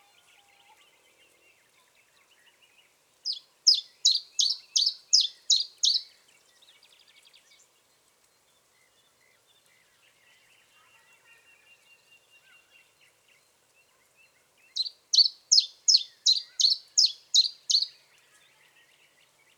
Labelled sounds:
Common Chiffchaff (Phylloscopus collybita)
- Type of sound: song